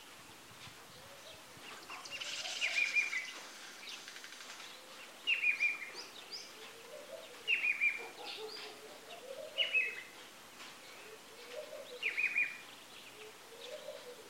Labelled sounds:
Red-faced Mousebird (Urocolius indicus)
- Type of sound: call
- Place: Grahamstown (near Alicedale), Western District, Eastern Cape, South Africa
- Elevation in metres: 340
- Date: 2015-03-15 13:30
- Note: Bird seen calling from a thick suburban tree